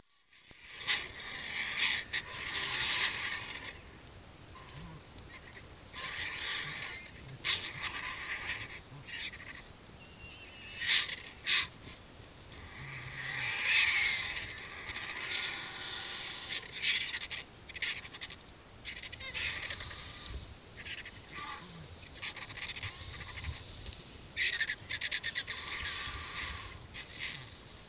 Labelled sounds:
Griffon Vulture (Gyps fulvus)
- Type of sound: call
- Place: Pallars Jussà (near La Torre de Cabdella), Lleida, Catalunya, Spain
- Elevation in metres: 1500
- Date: 2016-08-12 10:00
- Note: Group eating. Sound recorded with a trail camera